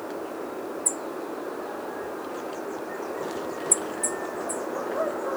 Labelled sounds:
Spectacled Whitestart (Myioborus melanocephalus)
- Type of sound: call
- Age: adult
- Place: Cresta San Lorenzo, Amazonas, Peru
- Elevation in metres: 3100
- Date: 2022-11-17 07:30